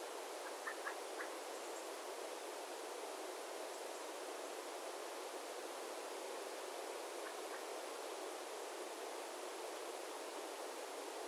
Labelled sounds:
Fieldfare (Turdus pilaris)
- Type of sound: call